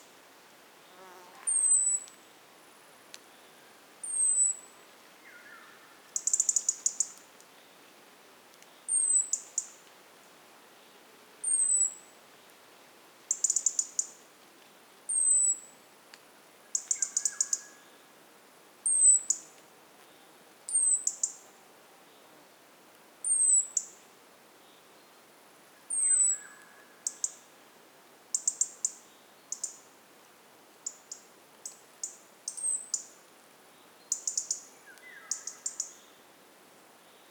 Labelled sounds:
European Robin (Erithacus rubecula)
- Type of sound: alarm call